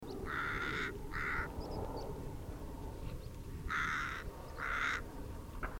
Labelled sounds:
Rook (Corvus frugilegus)
- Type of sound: flight call
- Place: Rochford District (near Potton Island), Essex, England, United Kingdom
- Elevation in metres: 0
- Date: 2013-09-27 06:00